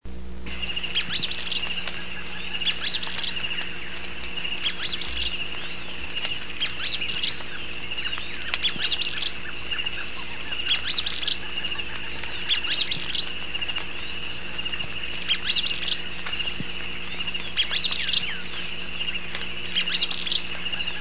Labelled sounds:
Mouse-colored Tyrannulet (Phaeomyias murina)
- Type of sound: song
- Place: Araripe National Forest, Crato, Ceará State, Brazil
- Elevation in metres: 750
- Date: 2005-12-27 05:00